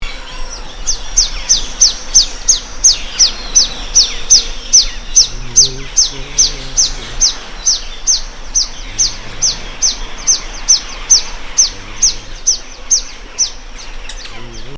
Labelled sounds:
Black Sunbird (Leptocoma aspasia)
- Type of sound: call
- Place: Tubetube Island (Slade Island), Engineer Group, Milne Bay Province, Papua New Guinea
- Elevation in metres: 5
- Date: 2009-10-09